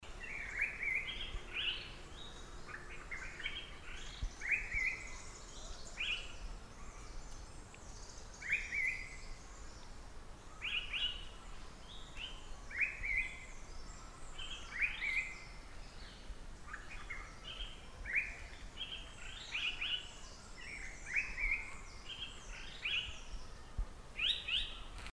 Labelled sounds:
Yellow-browed Bulbul (Acritillas indica)
- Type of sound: song
- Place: Bondla Wildlife Sanctuary, North Goa, Goa, India
- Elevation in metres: 320
- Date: 2017-12-13 13:00
- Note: Recording is also in eBird